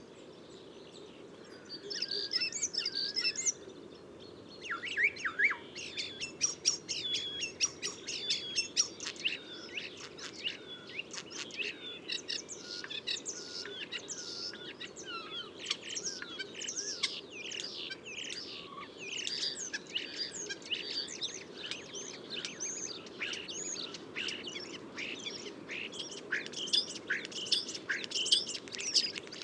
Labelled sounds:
Common Starling (Sturnus vulgaris)
- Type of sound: song
- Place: Penderi, Valles pagasts, Latvia
- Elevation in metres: 40
- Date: 2007-03-18 07:19